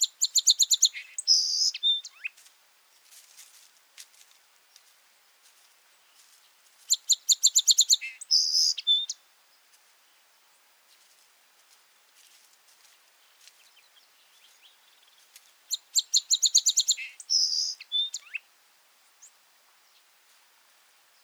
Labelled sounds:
Song Sparrow (Melospiza melodia)
- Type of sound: song